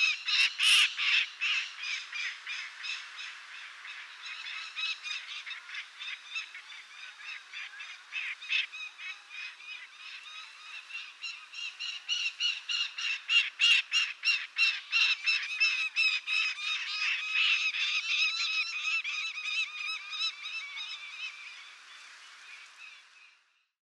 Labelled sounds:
Lanner Falcon (Falco biarmicus)
- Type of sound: call